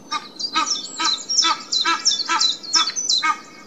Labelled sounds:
Egyptian Goose (Alopochen aegyptiaca)
- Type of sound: call
- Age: adult
- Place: Urdenbacher Kämpen, Düsseldorf, Nordrhein-Westfalen, Germany
- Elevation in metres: 40
- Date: 2022-04-28 08:00